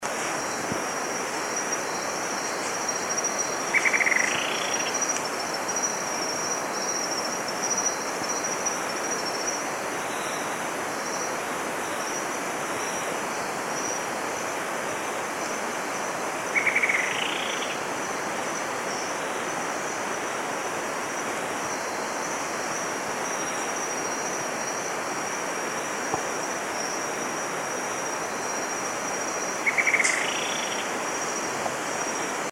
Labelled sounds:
Rusty-winged Antwren (Herpsilochmus frater)
- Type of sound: song
- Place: Sucumbíos: Chandiquia, Sinangué, Lumbaqui, Gonzalo Pizarro, Ecuador
- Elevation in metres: 925
- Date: 1993-09-16